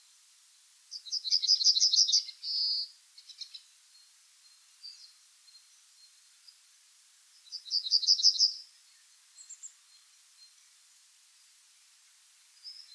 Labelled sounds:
Yellowhammer (Emberiza citrinella)
- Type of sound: song
- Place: Dinant, Namur, Wallonie, Belgium
- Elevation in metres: 190
- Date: 2018-03-10 13:00